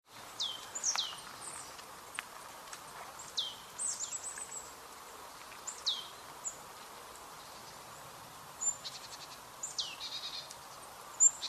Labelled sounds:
Marsh Tit (Poecile palustris)
- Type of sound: call
- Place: Königstuhl Heidelberg, Germany
- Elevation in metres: 550
- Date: 2019-02-20 15:13